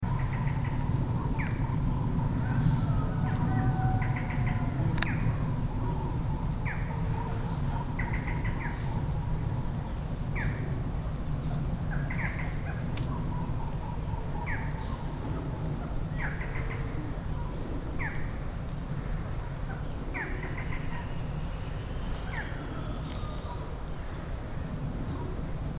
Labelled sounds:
Barred Forest Falcon (Micrastur ruficollis)
- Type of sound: call
- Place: São Sebastião da Grama, São Paulo, Brazil
- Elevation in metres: 1200
- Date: 2014-08-31 06:00